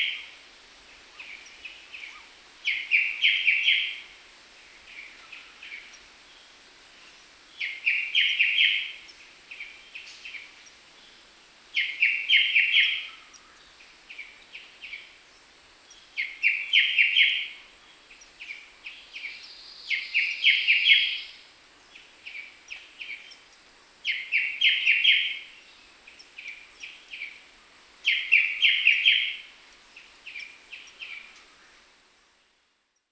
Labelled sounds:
Blyth's Shrike-babbler (Pteruthius aeralatus)
- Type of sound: song